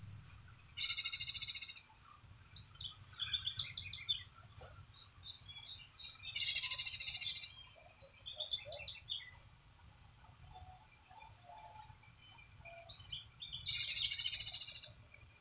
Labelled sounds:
Violaceous Euphonia (Euphonia violacea)